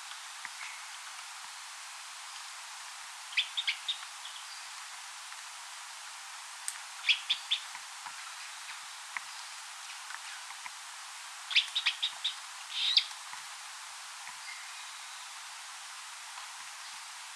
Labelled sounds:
Fuscous Flycatcher (Cnemotriccus fuscatus)
- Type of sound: chamado